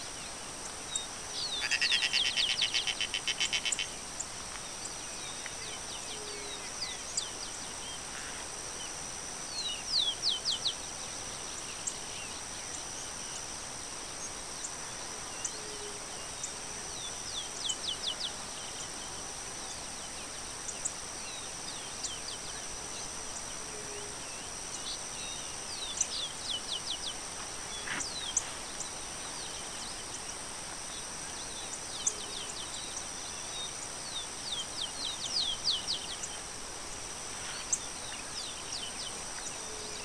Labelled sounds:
Snail Kite (Rostrhamus sociabilis)
- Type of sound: song
- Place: Vacaria, Rio Grande do Sul, Brazil
- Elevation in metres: 950
- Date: 2023-01-08 17:00